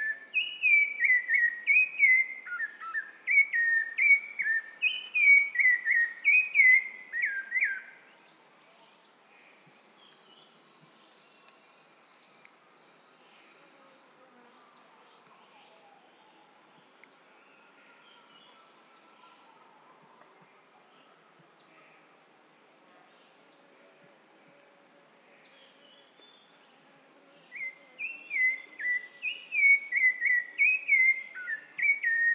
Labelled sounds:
Rufous-bellied Thrush (Turdus rufiventris)
- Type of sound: song